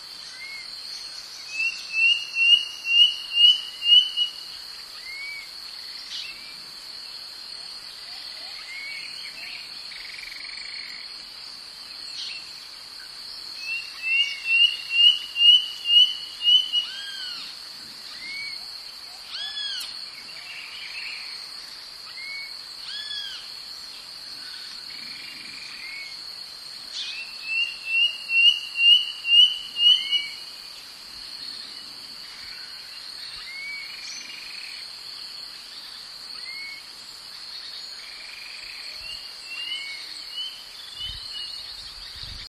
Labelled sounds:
Striped Cuckoo (Tapera naevia)
- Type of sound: call